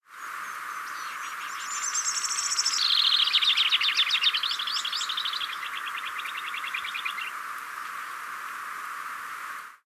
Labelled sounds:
Rufous-eared Brushfinch (Atlapetes rufigenis)
- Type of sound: call, interaction calls
- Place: Llanganuco lake area, Ancash, Peru
- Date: 2008-07-24 07:00
- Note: ID certainty 100%. (Archiv. tape 531 side A track 95 seq. A)